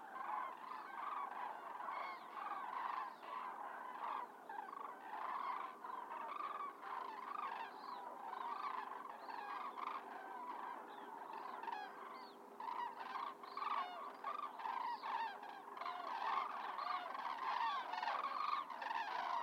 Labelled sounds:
Common Crane (Grus grus)